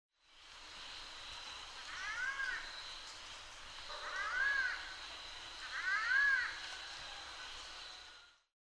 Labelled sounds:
Sickle-billed Vanga (Falculea palliata)
- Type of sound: call
- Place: Ankarafantsika NP, Mahajanga, Madagascar
- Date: 2012-10-10 05:30